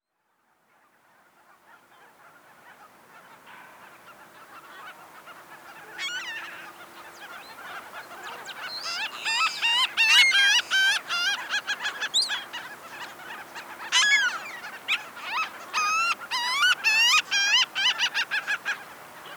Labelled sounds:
Franklin's Gull (Leucophaeus pipixcan)
- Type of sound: call
- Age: adult
- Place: Desembocadura del rio Maipo, Chile
- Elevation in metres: 0
- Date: 2023-03-01 09:00
- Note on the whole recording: ZOOM0027Tr1Gaviota de Franklin (Llamados Colectivos).wav